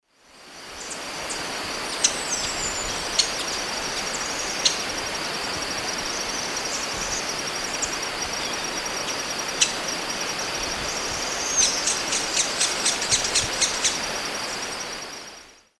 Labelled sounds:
Smoky-brown Woodpecker (Leuconotopicus fumigatus)
- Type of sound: alarm call
- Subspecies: fumigatus
- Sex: male
- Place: Napo: km 11.6 Narupa-Loreto road, Ecuador
- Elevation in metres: 1200